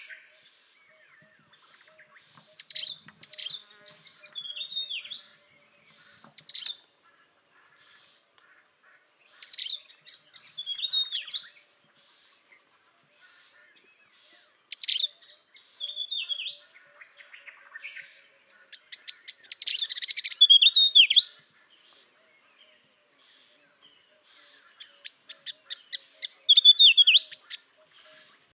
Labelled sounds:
Livingstone's Flycatcher (Erythrocercus livingstonei)
- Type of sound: song